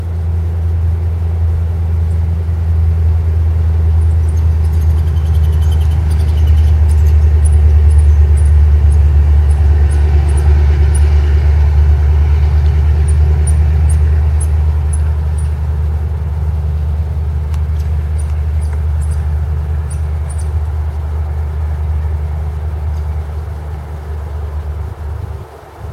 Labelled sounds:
Lewis's Woodpecker (Melanerpes lewis)
- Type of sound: call
- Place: Woodland Lake Park, Pinetop-Lakeside, Navajo County, Arizona, United States
- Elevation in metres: 2100
- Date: 2015-09-14 14:00